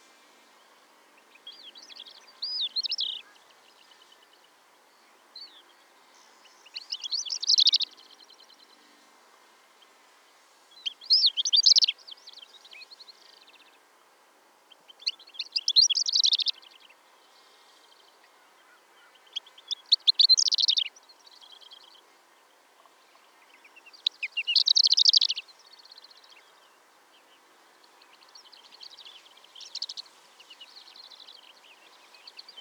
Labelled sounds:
Greater Short-toed Lark (Calandrella brachydactyla)
- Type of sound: song